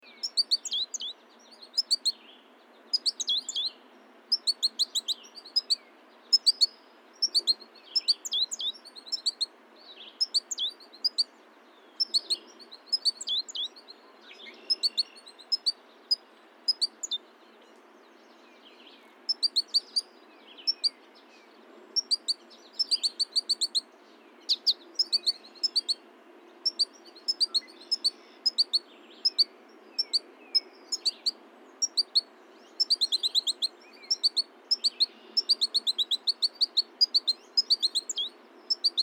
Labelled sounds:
American Goldfinch (Spinus tristis)
- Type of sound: song
- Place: Hanover (near Hartford), Windsor County, Vermont, United States
- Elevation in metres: 160
- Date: 2019-07-05 08:30